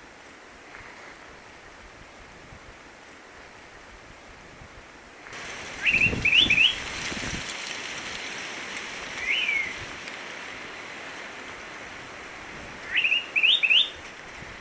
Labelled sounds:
Helmeted Manakin (Antilophia galeata)
- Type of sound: call